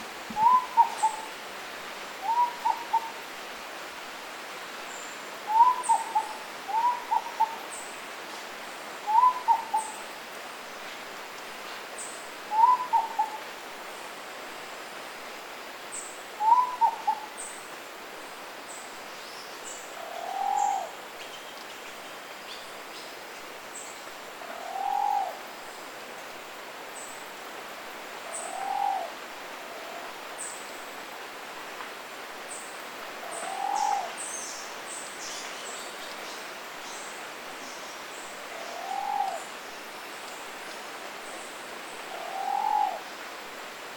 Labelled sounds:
Dusky Pigeon (Patagioenas goodsoni)
- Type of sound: song
- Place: Rio Silanche, Pedro Vicente Maldonado, Pichincha, Ecuador
- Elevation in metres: 400
- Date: 2019-11-10 00:00